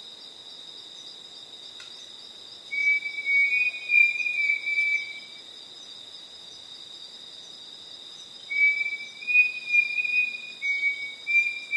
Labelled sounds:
Pavonine Cuckoo (Dromococcyx pavoninus)
- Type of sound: song